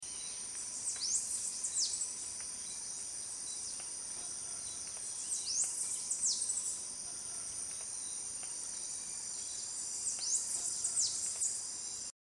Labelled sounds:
Bananaquit (Coereba flaveola)
- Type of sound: song
- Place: Estrada para comunidade Menino Jesus, Brazil
- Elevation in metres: 30
- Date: 2016-02-14 08:30